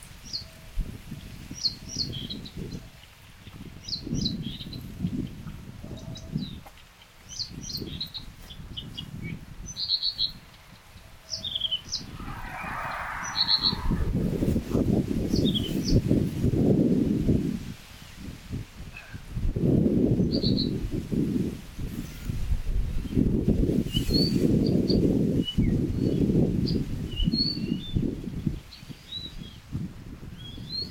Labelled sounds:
Blyth's Reed Warbler (Acrocephalus dumetorum)